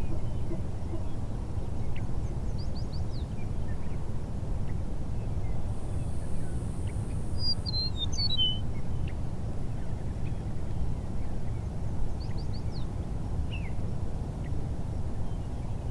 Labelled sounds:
Eastern Meadowlark (Sturnella magna)
- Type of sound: song